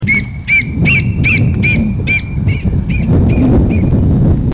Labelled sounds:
Pacific Koel (Eudynamys orientalis)
- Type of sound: call, song
- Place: Gumbooya Reserve (near Allambie Heights), Northern Beaches Council, New South Wales, Australia
- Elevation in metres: 80
- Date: 2021-12-19 07:15
- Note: Two birds calling at Gumbooya Reserve